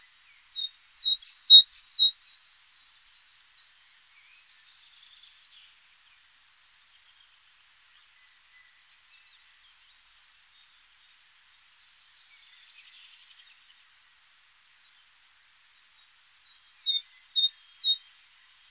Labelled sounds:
Great Tit (Parus major)
- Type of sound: song
- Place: Gmina Szczawnica (near Szczawnica), nowotarski, małopolskie, Poland
- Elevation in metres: 550
- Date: 2018-06-09 07:30
- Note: (Automated SM2 recording)